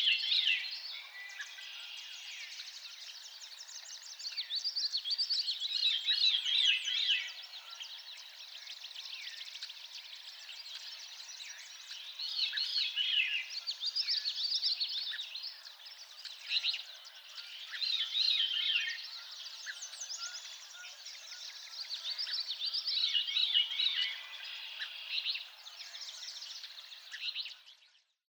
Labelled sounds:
Veery (Catharus fuscescens)